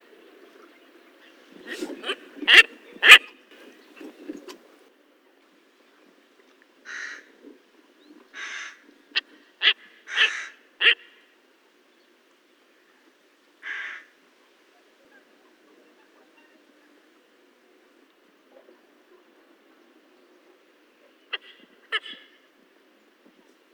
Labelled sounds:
Red-necked Grebe (Podiceps grisegena)
- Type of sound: call
- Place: Comuna Maliuc, Județul Tulcea, Romania
- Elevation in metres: 0
- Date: 2014-06-26 13:30